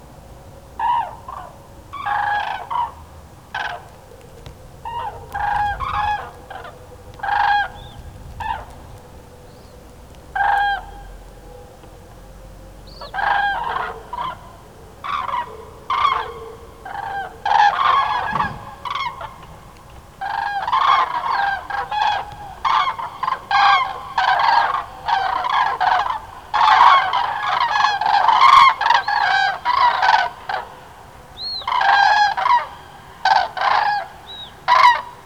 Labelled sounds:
Common Crane (Grus grus)
- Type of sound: nocturnal flight call
- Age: adult, juvenile
- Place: Lasseubetat, Pyrénées-Atlantiques, Nouvelle-Aquitaine, France
- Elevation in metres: 300
- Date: 2021-10-10 23:30